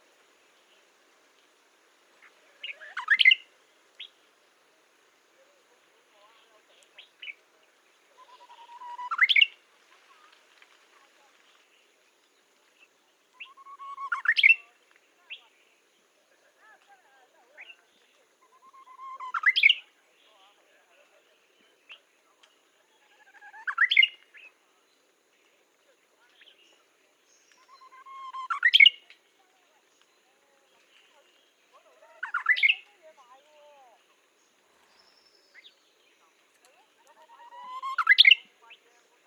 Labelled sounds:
Manchurian Bush Warbler (Horornis canturians)
- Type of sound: song